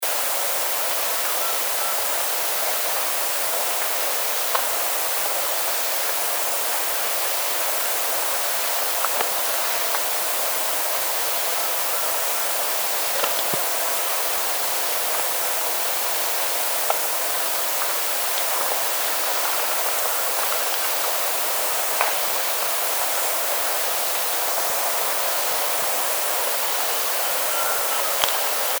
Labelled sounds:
Subtropical Pygmy Owl (Glaucidium parkeri)
- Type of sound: song
- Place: Peak north of Abra de Maruncunca, Puno, Peru
- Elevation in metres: 2050
- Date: 2007-06-14 11:10
- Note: Natural song from super-distant bird. Only discovered well after the fact while cataloging recordings, and included here because it is the only documentation of the species for the site